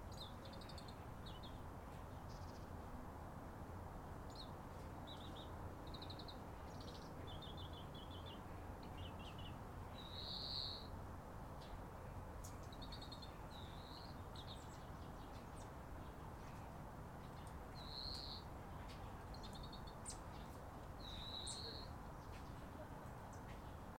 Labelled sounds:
Grey-capped Greenfinch (Chloris sinica)